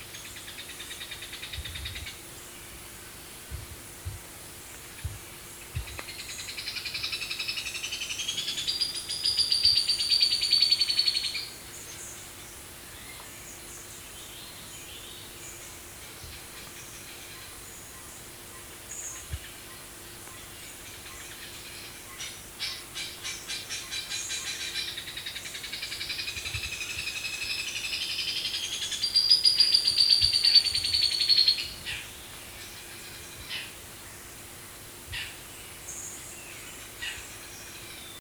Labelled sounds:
Buff-fronted Foliage-gleaner (Dendroma rufa)
- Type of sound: song